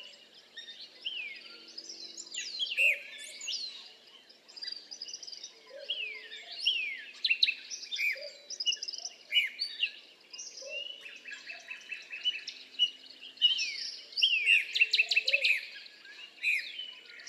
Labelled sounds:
Russet-crowned Motmot (Momotus mexicanus)
- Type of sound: call